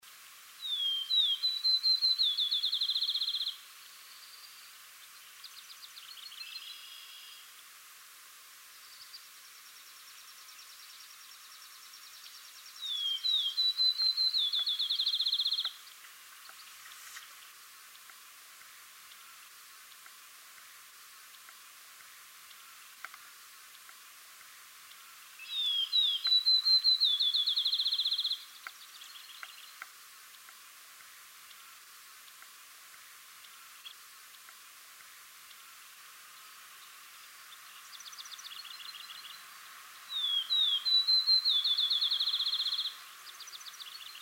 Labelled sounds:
Field Sparrow (Spizella pusilla)
- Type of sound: song
- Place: Charles Ilsley Park, Oakland County, Michigan, United States
- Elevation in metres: 280
- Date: 2016-05-18 09:00
- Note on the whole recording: Unusual song. Same bird as XC317296